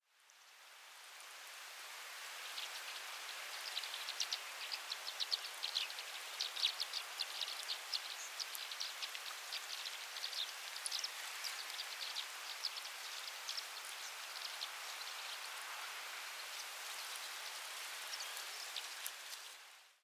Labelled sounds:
Greater Short-toed Lark (Calandrella brachydactyla)
- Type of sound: call
- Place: Sentina Natural Regional Reserve, San Benedetto del Tronto, AP, Italy
- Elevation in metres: 0
- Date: 2017-04-27 13:00
- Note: About 35 birds flock feeding among weeds, with few serins mixed in